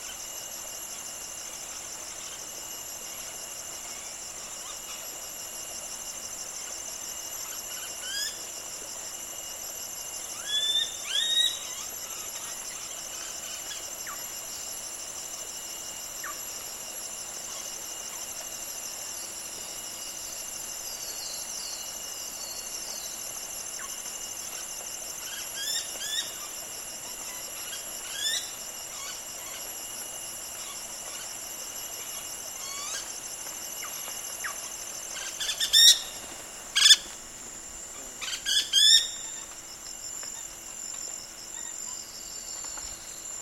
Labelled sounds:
Rufous Woodpecker (Micropternus brachyurus)
- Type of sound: call